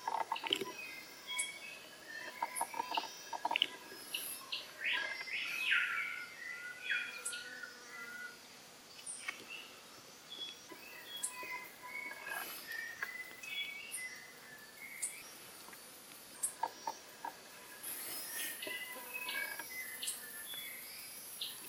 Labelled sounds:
Blue-necked Tanager (Stilpnia cyanicollis)
- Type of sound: call
- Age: adult
- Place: Santa Carmem, Mato Grosso, Rio Azul, Brazil
- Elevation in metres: 320
- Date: 2022-09-23 16:33
- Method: in the hand